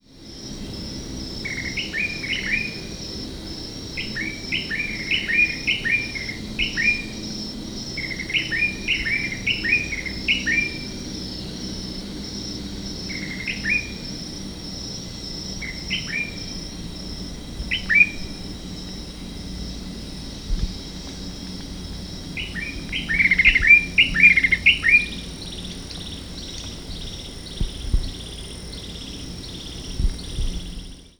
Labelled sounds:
Rufous-tailed Tailorbird (Orthotomus sericeus)
- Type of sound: song
- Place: Ban Nai Chong 'pylon line forest', Thailand
- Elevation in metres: 80
- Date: 1990-05-06